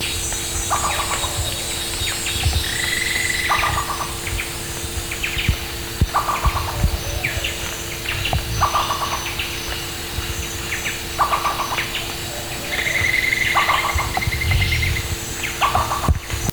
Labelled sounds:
Black-tailed Trogon (Trogon melanurus)
- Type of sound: song
- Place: Kapawi Lodge, 170km SE Puyo, Pastaza Province, Ecuador
- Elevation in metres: 260
- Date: 2001-04-08 07:30